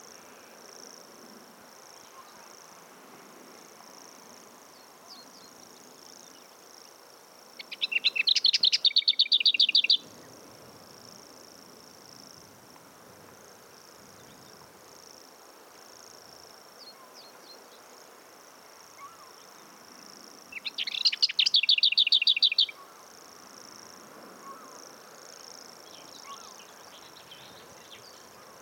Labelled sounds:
Lesser Whitethroat (Curruca curruca)
- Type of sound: song